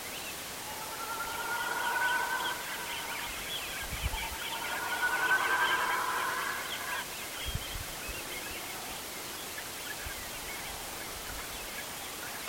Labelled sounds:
African Snipe (Gallinago nigripennis)
- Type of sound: flight call
- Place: Cradock, Stormberg District, Eastern Cape, South Africa
- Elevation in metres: 1300
- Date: 2017-09-11 06:00